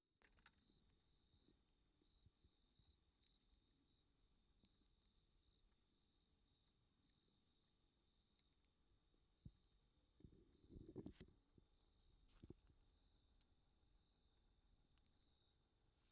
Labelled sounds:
Cyclades Marbled Bush-cricket (Eupholidoptera kykladica)
- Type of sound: calling song
- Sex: male
- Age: adult
- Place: Kikladhes: Andros, north of Vourkoti (24° 52' E, 37° 52' N), coll. K.-G. Heller, M. Volleth, location: loc_HEL03015, Greece
- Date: 2003-08-07
- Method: studio recording
- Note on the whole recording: original filename: EUKY0302.wav, Tieridentität nicht ganz sicher